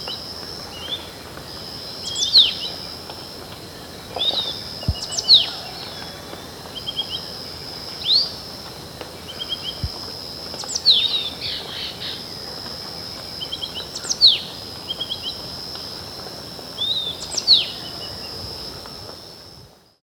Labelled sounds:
White-lored Euphonia (Euphonia chrysopasta)
- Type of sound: song